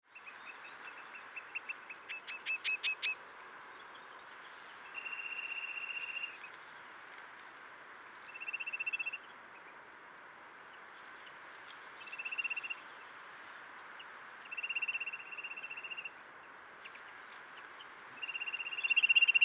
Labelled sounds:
Corsican Nuthatch (Sitta whiteheadi)
- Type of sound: alarm call, call, song
- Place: Georges de la Restonica, Corsica, France
- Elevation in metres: 850
- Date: 2018-04-07 09:48